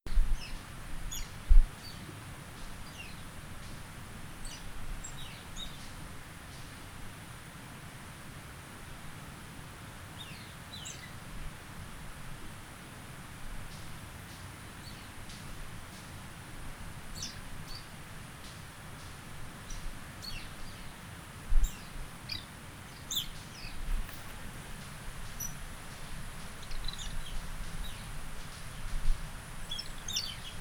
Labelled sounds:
Golden-collared Manakin (Manacus vitellinus)
- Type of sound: call, song
- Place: Camino de Peñas Blancas, Torti, Panama
- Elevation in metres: 200
- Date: 2017-12-20 14:07
- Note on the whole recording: Many males singing and displaying on a lek. Recording was noise-reduced to lessen sound of the nearby creek and normalized to -3 dB